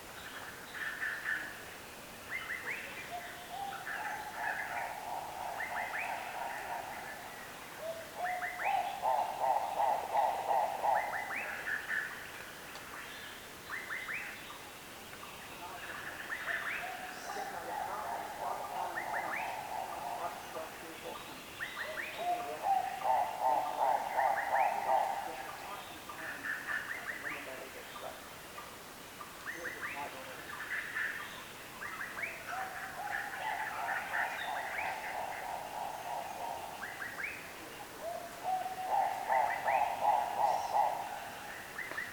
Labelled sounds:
Livingstone's Turaco (Tauraco livingstonii)
- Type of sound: song